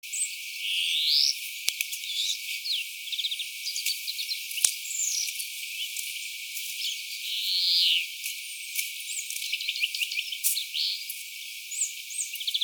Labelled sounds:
European Greenfinch (Chloris chloris)
- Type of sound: song
- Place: Cheboksary, gorod Cheboksary, Республика Чувашская - Чувашия, Russian Federation
- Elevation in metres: 190
- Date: 2014-03-18 12:30